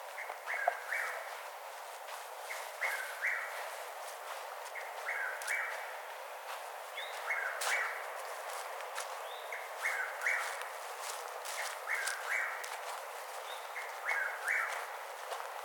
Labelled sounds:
Chuck-will's-widow (Antrostomus carolinensis)
- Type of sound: song
- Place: Maryland (near Berlin), Worcester County, Maryland, United States
- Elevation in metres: 0
- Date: 2022-04-21 20:00